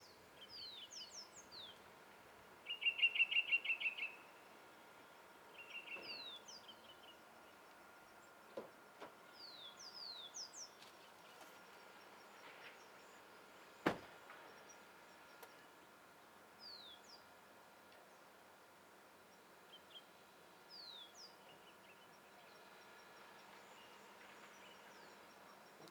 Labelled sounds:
Arabian Serin (Crithagra rothschildi)
- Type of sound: subsong
- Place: وادي هوران, Al Makhwah, Al Bahah Province, Saudi Arabia
- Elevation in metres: 750
- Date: 2021-09-24 16:00